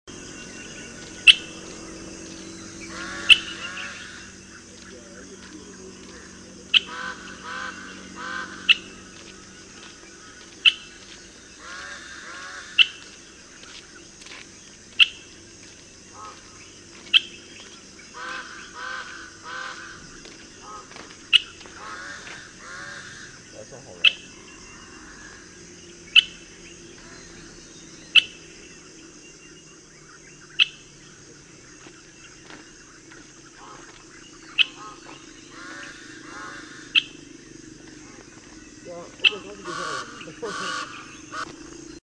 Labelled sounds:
Red-chested Goshawk (Accipiter toussenelii)
- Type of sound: calls
- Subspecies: macrocelides
- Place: Kakum NP, Ghana
- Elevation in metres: 210
- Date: 2016-01-14 06:17